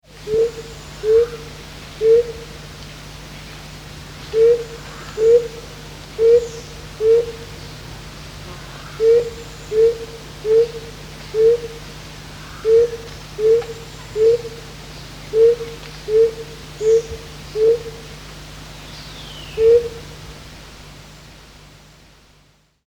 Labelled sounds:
Bare-headed Laughingthrush (Melanocichla calva)
- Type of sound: song
- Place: Mount Kinabalu, Sabah, Borneo, Malaysia
- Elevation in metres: 1700